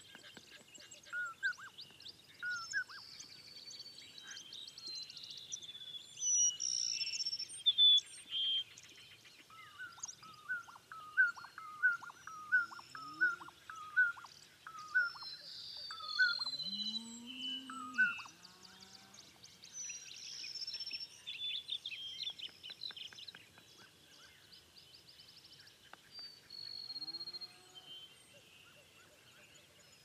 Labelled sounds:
Common Poorwill (Phalaenoptilus nuttallii)
- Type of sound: song